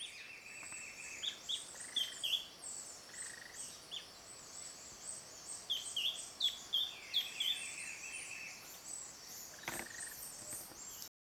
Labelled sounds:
Ferruginous Antbird (Drymophila ferruginea)
- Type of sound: song
- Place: Fazenda Estiva - Dom Joaquim, Minas Gerais, Brazil
- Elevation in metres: 650
- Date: 2013-11-19 09:00